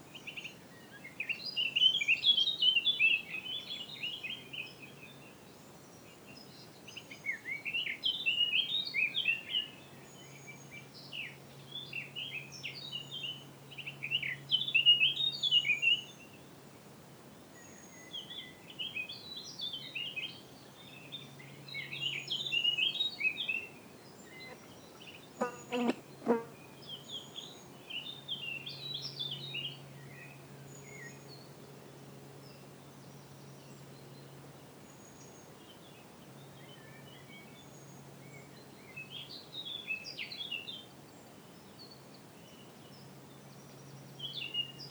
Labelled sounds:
Eurasian Blackcap (Sylvia atricapilla)
- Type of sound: song